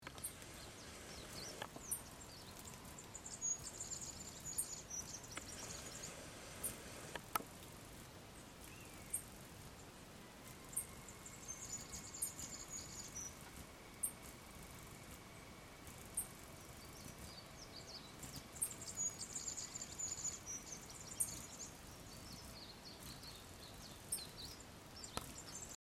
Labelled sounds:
Dusky Starfrontlet (Coeligena orina)
- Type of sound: song
- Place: Ventanas Jardín Antioquia, Colombia
- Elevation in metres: 2600
- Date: 2015-12-15 08:00
- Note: Dos machos peleando